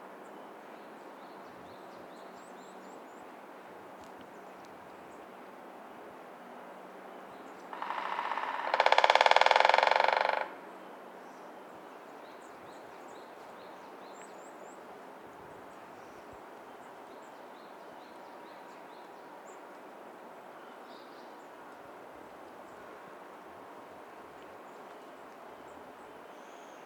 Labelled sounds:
White-backed Woodpecker (Dendrocopos leucotos)
- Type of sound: drumming